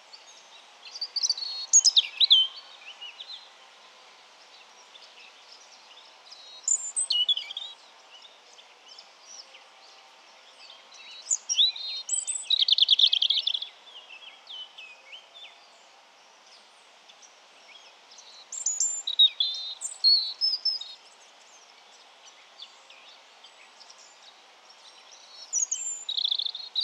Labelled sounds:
European Robin (Erithacus rubecula)
- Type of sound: song